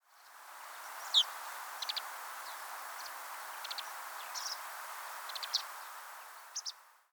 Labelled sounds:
Lapland Longspur (Calcarius lapponicus)
- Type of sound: flight call
- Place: Vuosaari, Helsinki, Uusimaa, Finland
- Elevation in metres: 40
- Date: 2021-09-06 09:10